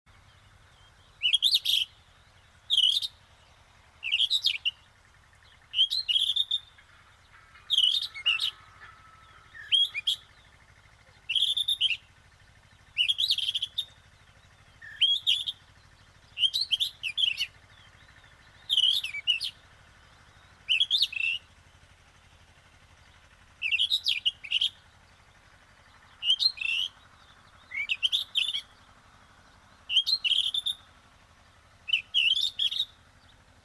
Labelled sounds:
Rufous-tailed Scrub Robin (Cercotrichas galactotes)
- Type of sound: song
- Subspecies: galactotes
- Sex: male
- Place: bollullos par del condado, huelva, andalucía, Spain
- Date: 2016-07-03
- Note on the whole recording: Parte 6 de 20. Sesión de canto 6 de un macho residente posado en un nogal. El hábitat consiste en una zona de olivos y viñas en secano